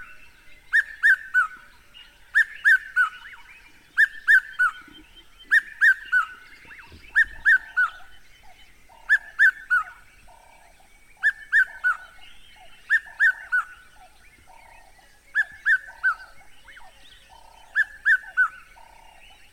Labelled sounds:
Red-chested Cuckoo (Cuculus solitarius)
- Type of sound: song